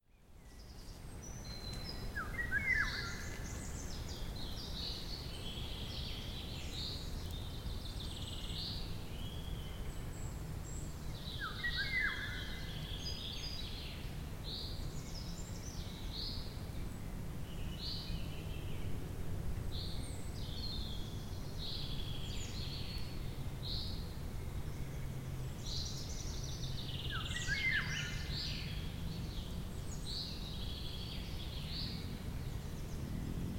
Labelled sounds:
Eurasian Golden Oriole (Oriolus oriolus)
- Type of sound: song
- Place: Naturpark Stromberg-Heuchelberg, Baden-Württemberg, Germany
- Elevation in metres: 300
- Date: 2016-05-08